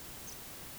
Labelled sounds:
Meadow Pipit (Anthus pratensis)
- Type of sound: call, flight call, nocturnal flight call
- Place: Arrondissement d'Angers (near Cantenay-Épinard), Maine-et-Loire, Pays de la Loire, France
- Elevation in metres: 20
- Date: 2023-09-23 21:00